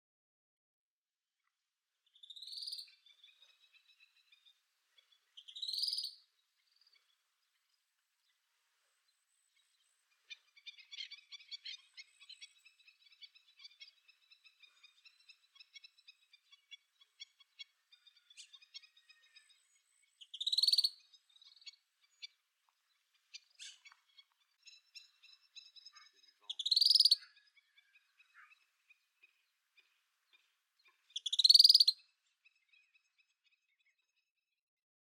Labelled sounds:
Tropical Kingbird (Tyrannus melancholicus)
- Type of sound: song
- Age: adult
- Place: Pesqueria Puerto Paloma, San Pedro Tapanatepec, Oaxaca, Mexico
- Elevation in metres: 0
- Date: 2013-08-09 14:30